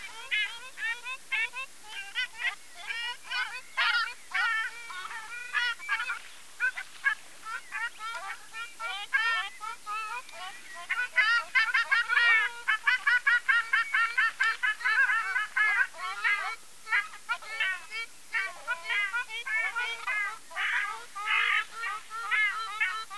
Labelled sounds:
Ruddy Shelduck (Tadorna ferruginea)
- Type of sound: call, duet
- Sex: female, male
- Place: Kiesgrube Thaining (near Vilgertshofen), Landsberg/Lech, Oberbayern, Bayern, Germany
- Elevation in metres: 700
- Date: 2016-05-18 19:32
- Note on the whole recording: 9 R. Shelducks on a gravel pit embankment ( before they had rested there ) began to call together in the evening - it sounds like a very interesting concert with little duets inthere